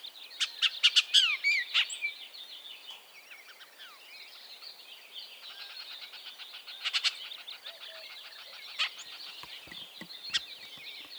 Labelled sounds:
Bullock's Oriole (Icterus bullockii)